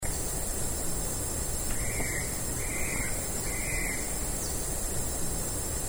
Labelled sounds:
Sulawesi Cicadabird (Edolisoma morio)
- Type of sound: song
- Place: Pulau Batudaka, Togian Islands, nr Unauna, Indonesia
- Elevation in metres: 90
- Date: 2011-06-22 15:00
- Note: This is the the most frequently heard vocalisation. It is not clear whether the subspecies on Togian is the same as that on mainland Sulawesi